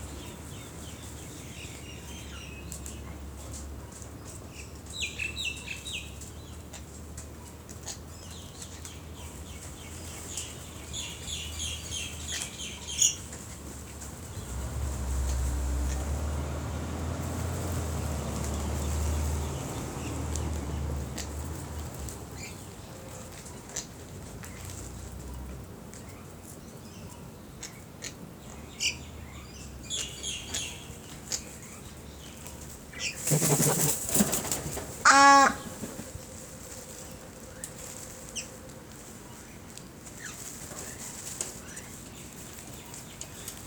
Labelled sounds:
Common Myna (Acridotheres tristis)
- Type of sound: song